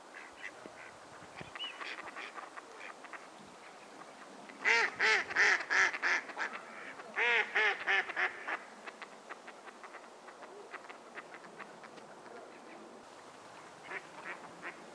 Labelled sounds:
Mallard (Anas platyrhynchos)
- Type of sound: call
- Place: Gunsan, Jeollabuk-do, South Korea
- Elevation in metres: 20
- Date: 2021-03-02 12:30